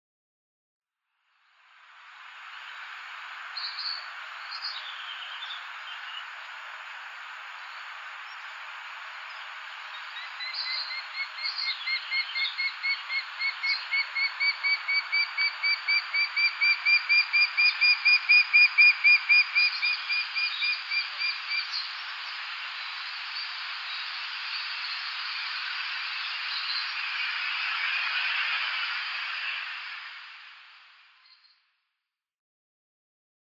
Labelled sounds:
Bat Falcon (Falco rufigularis)
- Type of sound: song
- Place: Reserva Natural Agua fría, Martinica parte baja, Ibagué, Tolima, Colombia
- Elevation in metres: 1200
- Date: 2017-07-17 16:52
- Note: Se observó una pareja con un juvenil. Individuo adulto grabado. Grabación hecha en el marco del Proyecto "Estudio técnico y participativo de la biodiversidad aviar del municipio de Ibagué – Tolima, como estrategia para la consolidación del ecoturismo de aves, la conservación de sus hábitats y el desarrollo de procesos de educación ambiental" Universidad de Ibagué - Rednatur - Colciencias